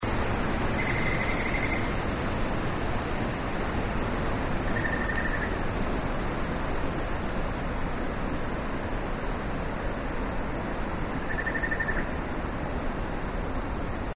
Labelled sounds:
Ashy Woodpecker (Mulleripicus fulvus)
- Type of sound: call
- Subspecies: fulvus
- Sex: male
- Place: Sulawesi: Tangkoko lowlands, Indonesia
- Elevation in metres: 5
- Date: 2011-08-26 07:00